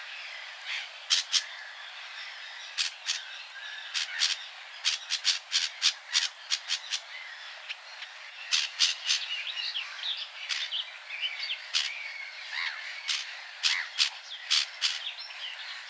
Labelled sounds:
Eurasian Reed Warbler (Acrocephalus scirpaceus)
- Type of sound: call, song
- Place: Rheindelta: Neuer Rhein Mündung, Lagune, Hard, Vorarlberg, Austria
- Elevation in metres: 400
- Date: 2021-05-12 14:00
- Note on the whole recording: two birds seen